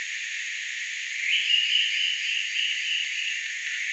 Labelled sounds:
Taita Thrush (Turdus helleri)
- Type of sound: alarm call, flight call
- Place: Wumingu (near Wundanyi), Wundanyi, Taita-Taveta County, Kenya
- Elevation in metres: 1800
- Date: 2022-04-20 06:30
- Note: (alarm) call given by bird flying off